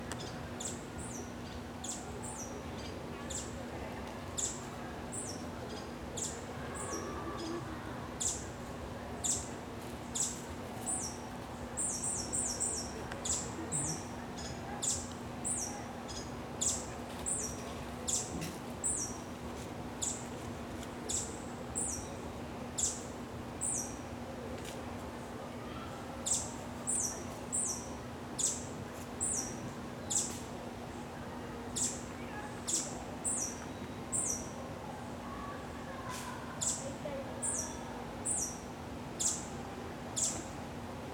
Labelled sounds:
Violet Sabrewing (Campylopterus hemileucurus)
- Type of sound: song
- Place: Santa Tecla, La Libertad, El Salvador
- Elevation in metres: 1800
- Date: 2017-08-15 14:30